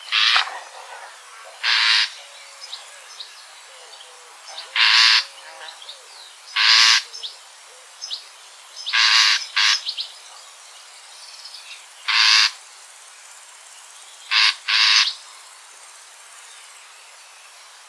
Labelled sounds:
Common Nightingale (Luscinia megarhynchos)
- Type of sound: alarm call, call
- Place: Montaud, Hérault, Occitanie, France
- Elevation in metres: 120
- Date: 2017-05-27 19:00
- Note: Less often heard type of call